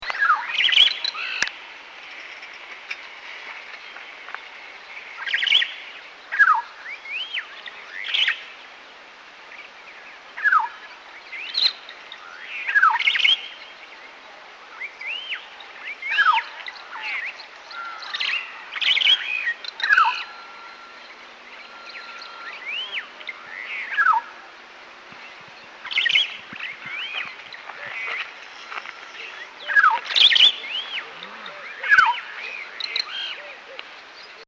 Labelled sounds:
Black-headed Oriole (Oriolus larvatus)
- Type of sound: call
- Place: Nyagatare West, Rwanda
- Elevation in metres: 1377
- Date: 2009-09-19 07:54